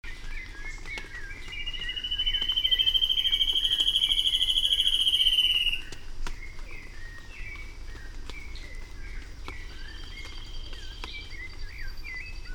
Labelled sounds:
Spot-backed Antshrike (Hypoedaleus guttatus)
- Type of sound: song
- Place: Caraguatatuba, SP. Rio Mococa, Brazil
- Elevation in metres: 130
- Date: 2001-10-24 07:39
- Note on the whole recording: Restinga forest - in vine-covered canopy